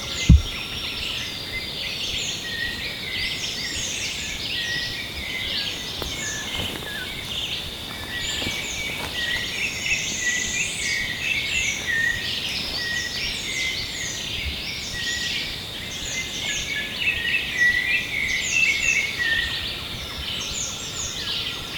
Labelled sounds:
Rufous-bellied Thrush (Turdus rufiventris)
- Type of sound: song